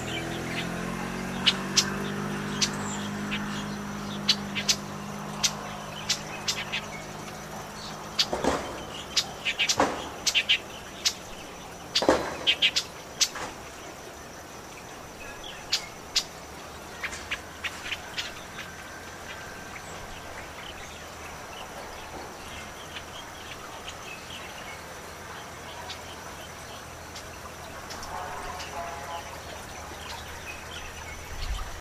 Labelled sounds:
Brown-headed Thrush (Turdus chrysolaus)